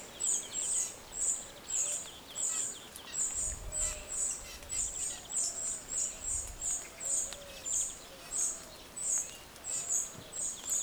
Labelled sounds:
Common Cuckoo (Cuculus canorus)
- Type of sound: begging call
- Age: juvenile
- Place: Sáregres, Sárbogárd District, Fejér, Hungary
- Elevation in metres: 90
- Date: 2011-07-23 09:15
- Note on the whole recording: Unmodified. A bushy patch of wood next to the fishponds. The Common Reed Warbler was probably the foster parent around the fledgling Cuckoo